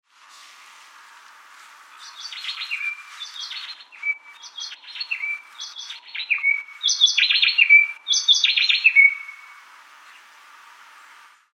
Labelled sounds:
Bay Wren (Cantorchilus nigricapillus)
- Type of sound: song
- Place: Reserva Las Tangaras, Mindo, Pichincha, Ecuador
- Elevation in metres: 1400
- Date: 2013-12-14 10:00
- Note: Habitat: riparian, secondary forest